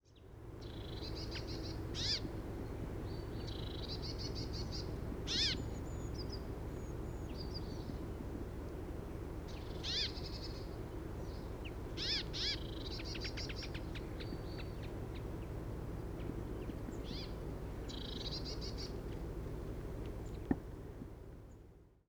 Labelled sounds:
Brambling (Fringilla montifringilla)
- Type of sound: call, flight call
- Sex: male
- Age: adult
- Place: Landsort, Nynäshamn Municipality, Stockholms län, Sweden
- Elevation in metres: 10
- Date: 2023-05-01 11:30